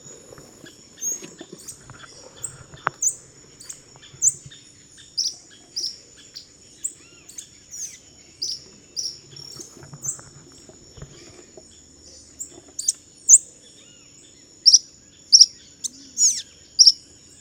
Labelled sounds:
Scaly-breasted Hummingbird (Phaeochroa cuvierii)
- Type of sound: song